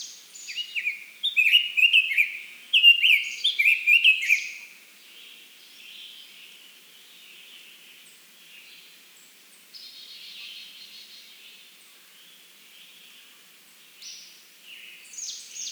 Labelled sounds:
Summer Tanager (Piranga rubra)
- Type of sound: song